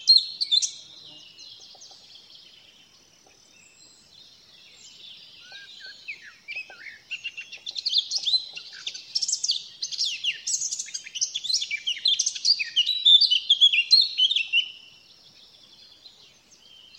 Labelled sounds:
Eurasian Blackcap (Sylvia atricapilla)